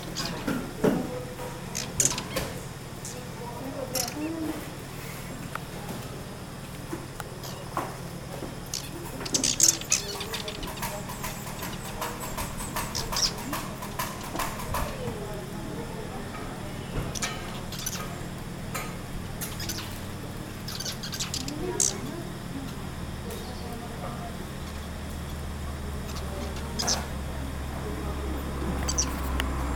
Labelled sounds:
Bornean Swiftlet (Collocalia dodgei)
- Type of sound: call
- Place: Gunung Alab Sabah, Malaysia
- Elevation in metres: 2000
- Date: 2018-05-08 10:00